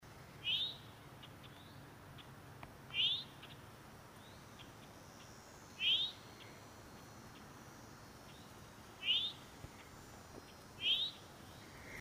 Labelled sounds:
Eastern Towhee (Pipilo erythrophthalmus)
- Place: Fort Pickens, Escambia County, Florida, United States
- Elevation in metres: 0
- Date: 2021-10-23 12:55
- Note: Recording unedited